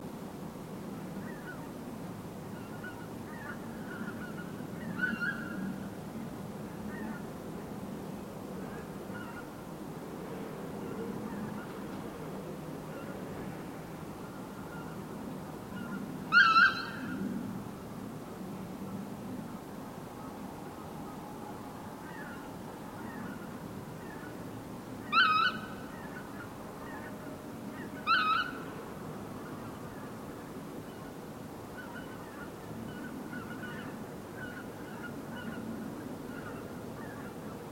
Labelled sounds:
Greater White-fronted Goose (Anser albifrons)
- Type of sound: call
- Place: Driel, Overbetuwe, Gelderland, Netherlands
- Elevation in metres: 10
- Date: 2017-03-11 23:00